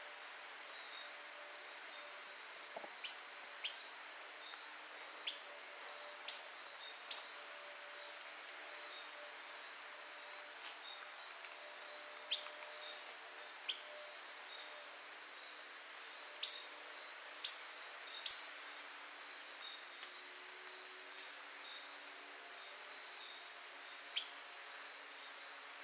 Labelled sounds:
Yellow-olive Flatbill (Tolmomyias sulphurescens)
- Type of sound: song